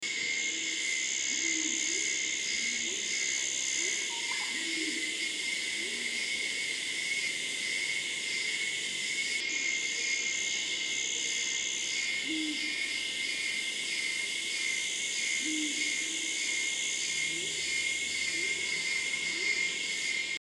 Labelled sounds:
White-headed Pigeon (Columba leucomela)
- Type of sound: song
- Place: Lake Eacham, Atherton Tableland Qld, Australia
- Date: 2011-12-25 09:28